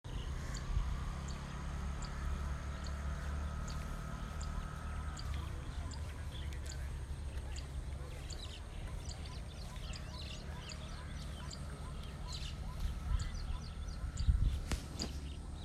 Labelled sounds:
Zitting Cisticola (Cisticola juncidis)
- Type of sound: call
- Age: adult
- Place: Dombivli, Thane, Maharashtra, India
- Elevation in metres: 10
- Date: 2019-08-25 10:30